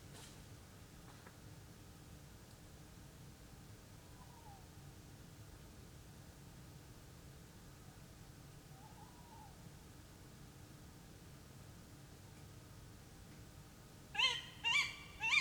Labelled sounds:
Tawny Owl (Strix aluco)
- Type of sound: call